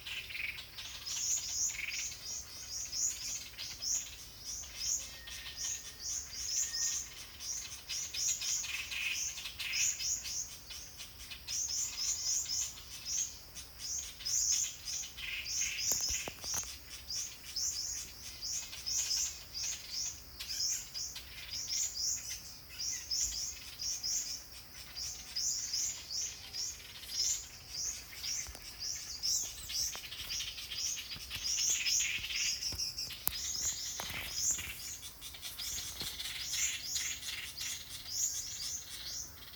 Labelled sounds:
Puff-throated Bulbul (Alophoixus pallidus)
- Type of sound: alarm call
- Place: Fancun, Wanning, Hainan, China
- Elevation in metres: 20
- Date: 2024-02-15 10:00